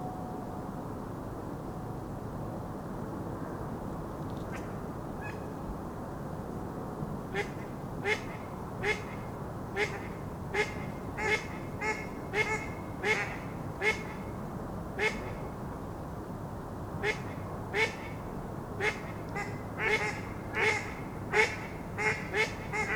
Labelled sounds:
Mallard (Anas platyrhynchos)
- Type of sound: autumn call